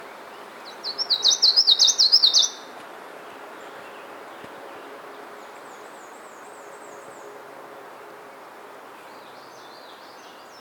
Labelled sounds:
Common Yellowthroat (Geothlypis trichas)
- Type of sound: song
- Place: Moose Hill Wildlife Sanctuary, Sharon, Norfolk County, Massachusetts, United States
- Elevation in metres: 110
- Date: 2016-05-15 07:59
- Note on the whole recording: Singing from 10-15 feet off of the ground in a swamp. Clipped some noise from the beginning and the end, though you can hear my alarm go off at the end